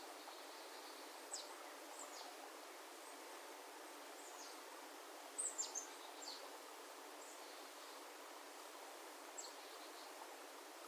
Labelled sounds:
Marsh Tit (Poecile palustris)
- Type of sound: call